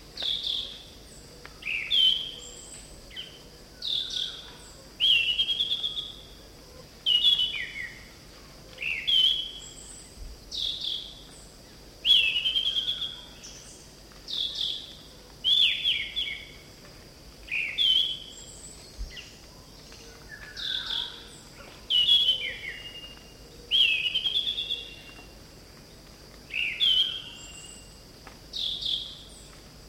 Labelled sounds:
Orange-sided Thrush (Geokichla peronii)
- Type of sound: song